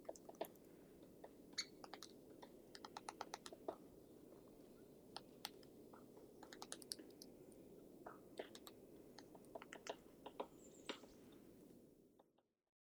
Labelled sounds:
Eurasian Three-toed Woodpecker (Picoides tridactylus)
- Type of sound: call